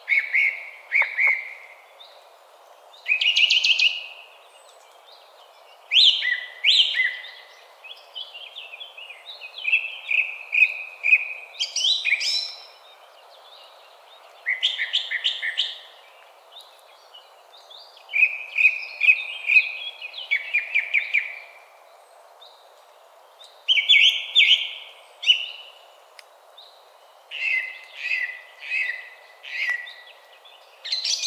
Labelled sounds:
Song Thrush (Turdus philomelos)
- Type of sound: song